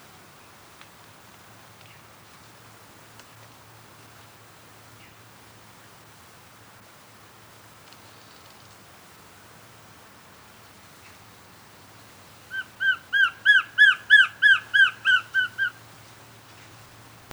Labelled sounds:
White-bearded Antshrike (Biatas nigropectus)
- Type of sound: song